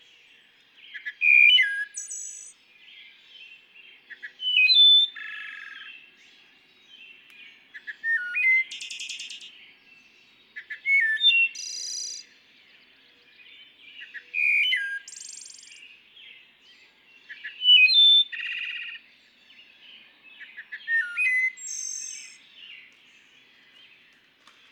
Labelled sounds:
Wood Thrush (Hylocichla mustelina)
- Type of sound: dawn song